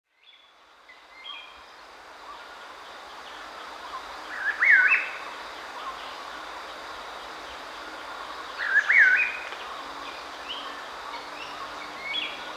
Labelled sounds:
Silver-eared Laughingthrush (Trochalopteron melanostigma)
- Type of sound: song
- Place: Doi Inthanon, Thailand
- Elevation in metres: 3000